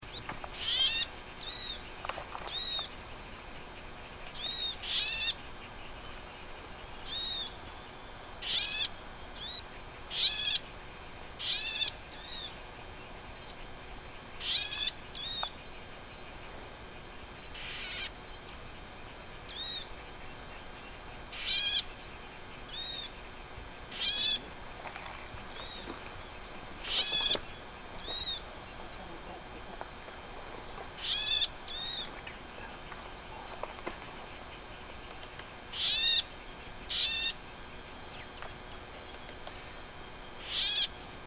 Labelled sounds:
Chestnut-vented Nuthatch (Sitta nagaensis)
- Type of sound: call, nasal calls
- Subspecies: nagaensis
- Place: Mount Victoria, Myanmar
- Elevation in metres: 2600
- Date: 2011-01-15 11:00